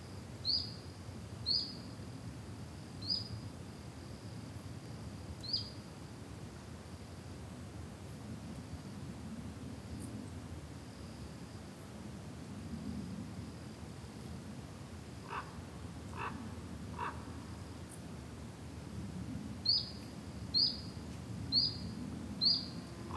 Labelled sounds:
Common Chiffchaff (Phylloscopus collybita)